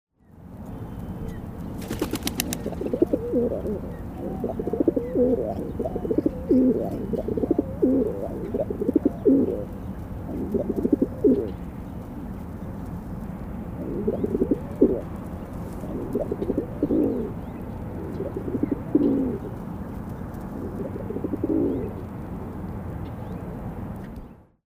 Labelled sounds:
Rock Dove (Columba livia)
- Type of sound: song
- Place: J Street Marina, Chula Vista, San Diego Co, California, United States
- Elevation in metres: 0
- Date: 2019-07-12 07:35